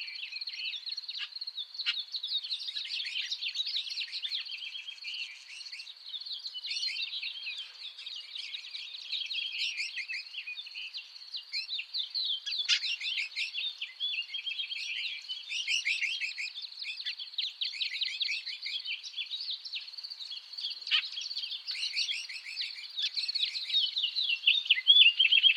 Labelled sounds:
Bullock's Oriole (Icterus bullockii)